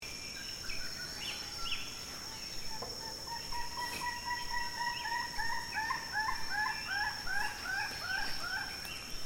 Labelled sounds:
Red-billed Dwarf Hornbill (Lophoceros camurus)
- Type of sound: song
- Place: Mbam et Djerem National Park, WCS research station for Chimpanzee studies, main camp, Cameroon
- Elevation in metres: 750
- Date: 2019-03-04 10:00
- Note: Male heard on forest interior from canopy. Recording distance was for me , 20 meters or less